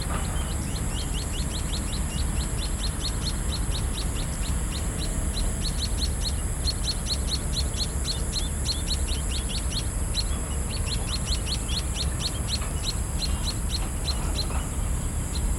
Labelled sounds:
White-headed Munia (Lonchura maja)
- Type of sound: call
- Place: Pulau Ujong (near Singapore), Singapore
- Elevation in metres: 20
- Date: 2021-08-07 09:30